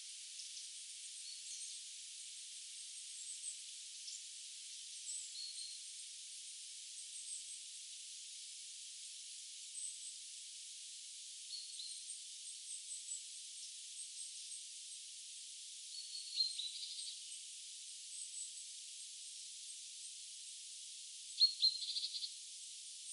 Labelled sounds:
Goldcrest (Regulus regulus)
- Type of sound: call